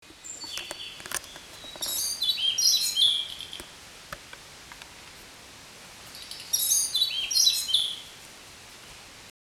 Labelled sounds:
Black-headed Nightingale-Thrush (Catharus mexicanus)
- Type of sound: song
- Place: Reserva Biológica Misoco, Honduras
- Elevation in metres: 1580
- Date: 2012-05-04